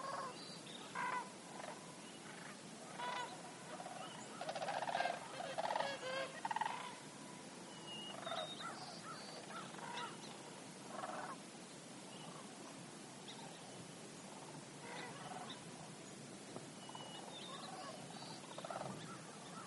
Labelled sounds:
Sandhill Crane (Antigone canadensis)
- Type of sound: call